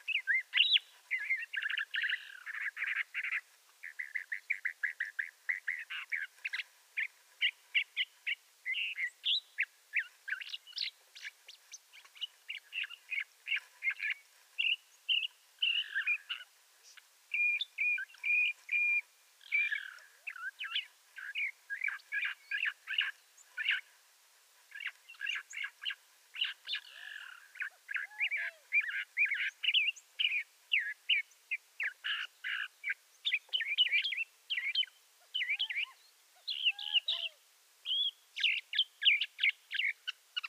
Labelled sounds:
Northern Mockingbird (Mimus polyglottos)
- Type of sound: song